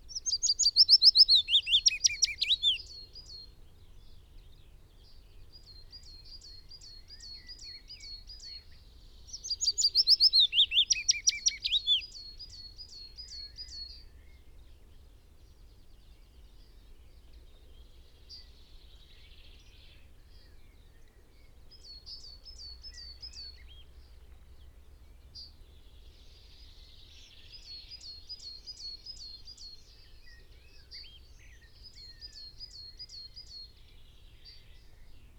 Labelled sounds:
Willow Warbler (Phylloscopus trochilus)
- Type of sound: song